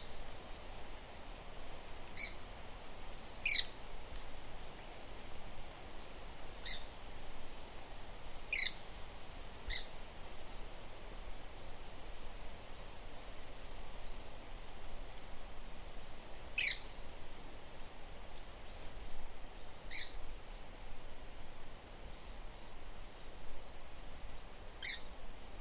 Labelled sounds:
White-bearded Manakin (Manacus manacus)
- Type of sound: call